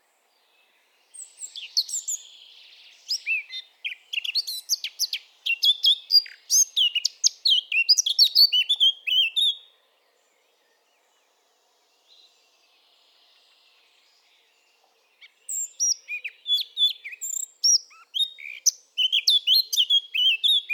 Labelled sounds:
Eurasian Blackcap (Sylvia atricapilla)
- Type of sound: song
- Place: Vreta udd, Uppsala, Sweden
- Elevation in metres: 20
- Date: 2017-06-06 04:27
- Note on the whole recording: Song with a lot of good mimicry. Starts with a Robin, ends with a Thrush Nightingale (3:14). Check e.g. the Redwing at 1:36! And there is many more